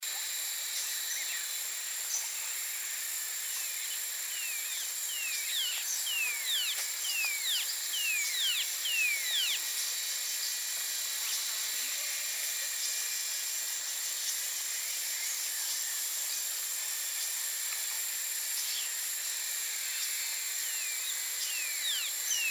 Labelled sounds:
White-bellied Seedeater (Sporophila leucoptera)
- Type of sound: song
- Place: Brazil Boa Nova, Wet Forest, state of Bahia, Brazil
- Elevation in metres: 700
- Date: 2013-01-26 14:00